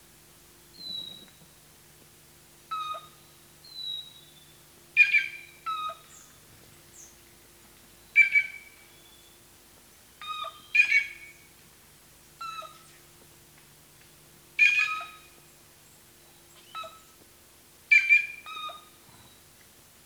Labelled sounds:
Black-chested Jay (Cyanocorax affinis)
- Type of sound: call
- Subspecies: affinis
- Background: Chlorophonia cyanea (calls), Psarocolius decumanus (calls), Ramphastos sulfuratus (call)
- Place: Magdalena: San Lorenzo ridge, Sierra Nevada de Santa Marta, Colombia
- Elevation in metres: 1800
- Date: 2007-02-10 10:00
- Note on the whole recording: Humid forest. Krabbe (2008) cut 1. Tape reference: B 444-489